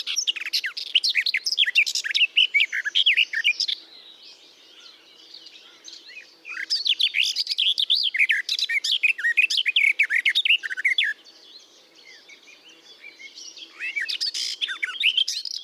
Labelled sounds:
Garden Warbler (Sylvia borin)
- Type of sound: song